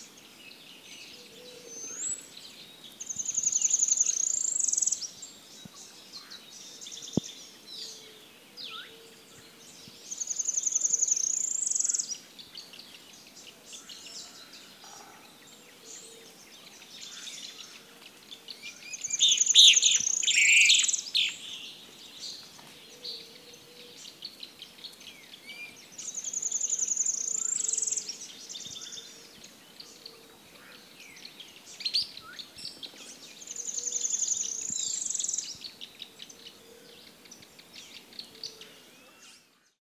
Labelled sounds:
Tropical Parula (Setophaga pitiayumi)
- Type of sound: song